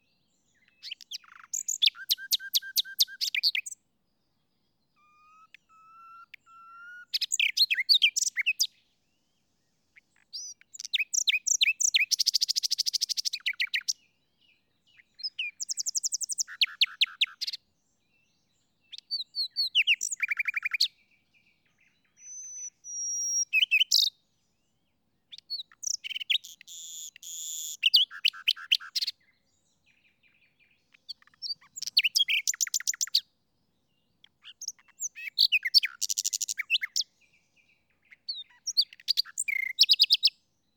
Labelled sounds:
Common Nightingale (Luscinia megarhynchos)
- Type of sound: song